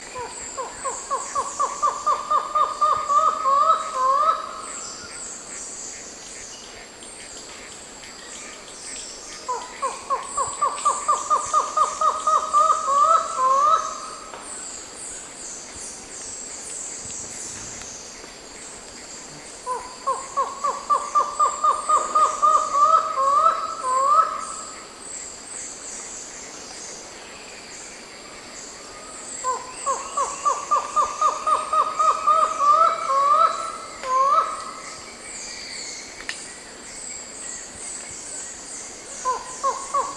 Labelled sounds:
Slaty-backed Forest Falcon (Micrastur mirandollei)
- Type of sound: call
- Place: Cristalino Jungle Lodge, MT, Brazil
- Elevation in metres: 260
- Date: 2013-09-08 08:00
- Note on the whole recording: Calling from canopy of terra firme